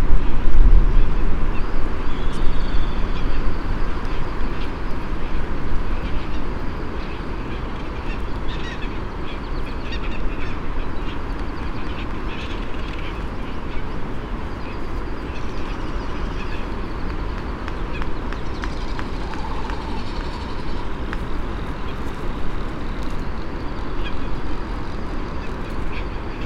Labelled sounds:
Great Frigatebird (Fregata minor)